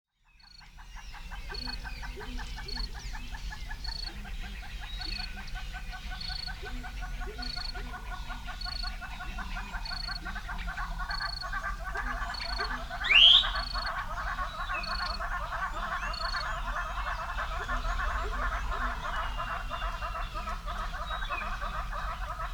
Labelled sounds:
Southern Red-billed Hornbill (Tockus rufirostris)
- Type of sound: duet, song
- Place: Manyeleti Game Reserve, South Africa
- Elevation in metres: 360
- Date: 2023-08-31 07:00